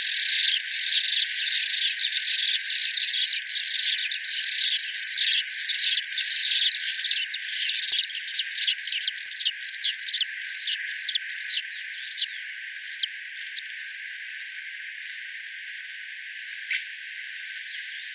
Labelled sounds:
European Pied Flycatcher (Ficedula hypoleuca)
- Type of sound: begging call